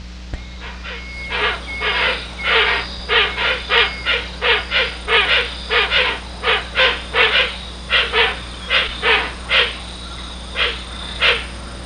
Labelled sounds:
Hoatzin (Opisthocomus hoazin)
- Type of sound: call, song
- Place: Finca La Bretaña, Vereda Guaracuara, San Luis de Palenque, Casanare, Colombia
- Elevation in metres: 190
- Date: 2012-07-06 17:40
- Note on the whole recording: Grupo de alrededor de 10 individuos en caño.Reference:OHMJPLBA250